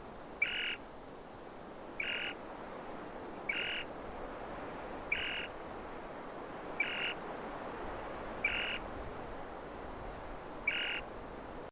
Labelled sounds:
Loggerhead Shrike (Lanius ludovicianus)
- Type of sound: call